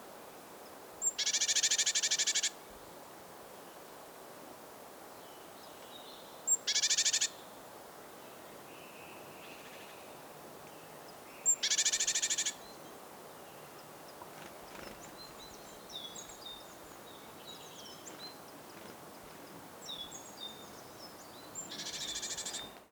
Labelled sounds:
Great Tit (Parus major)
- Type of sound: alarm call